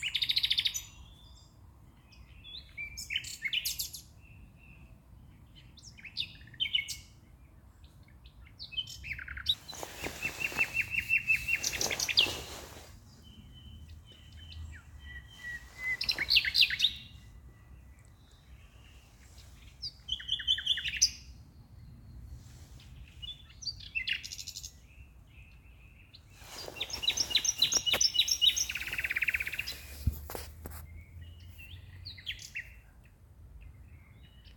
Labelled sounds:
Common Nightingale (Luscinia megarhynchos)
- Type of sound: song